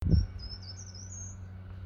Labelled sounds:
Short-toed Treecreeper (Certhia brachydactyla)
- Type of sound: song
- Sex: male
- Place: Coudray, Mayenne, Pays de la Loire, France
- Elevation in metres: 50
- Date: 2020-04-10 15:30